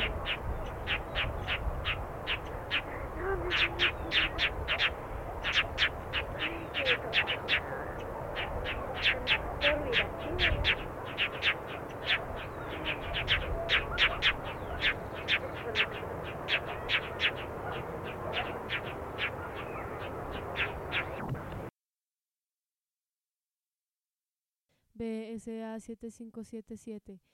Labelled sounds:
Apolinar's Wren (Cistothorus apolinari)
- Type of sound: call